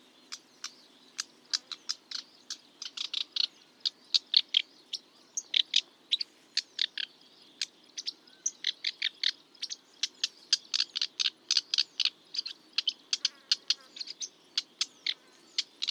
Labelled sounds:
Black-browed Reed Warbler (Acrocephalus bistrigiceps)
- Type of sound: subsong